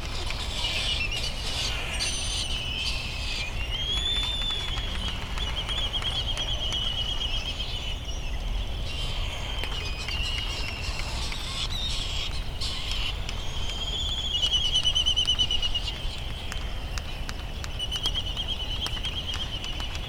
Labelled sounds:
Laysan Albatross (Phoebastria immutabilis)